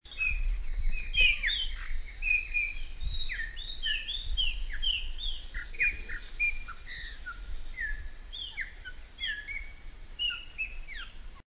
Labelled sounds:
Chopi Blackbird (Gnorimopsar chopi)
- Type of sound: song
- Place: Santa Cruz: 'Hotel Flora y Fauna', Buena Vista, Bolivia
- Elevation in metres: 380
- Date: 1998-10-07 07:30
- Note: One singing blackbird at a woodland edge. During my 3-day stay at this place I never saw a Screaming Cowbird following Chopi blackbirds